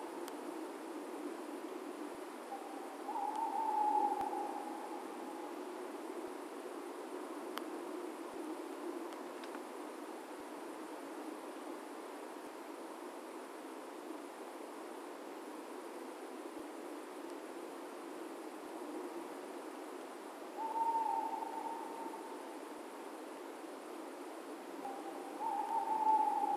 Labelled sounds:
Tawny Owl (Strix aluco)